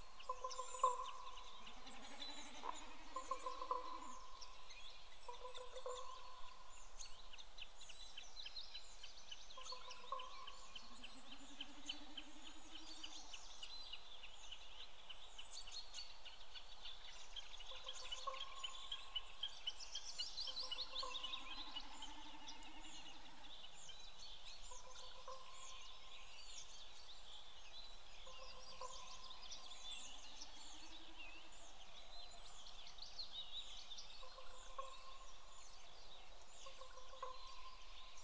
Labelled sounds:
Northern Raven (Corvus corax)